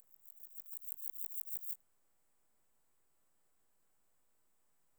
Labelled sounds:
Meadow Grasshopper (Pseudochorthippus parallelus)
- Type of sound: calling song
- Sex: male
- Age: adult
- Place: Staverdense leemputten, 25VI2019, Netherlands
- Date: 2019-06-26 22:30
- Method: studio recording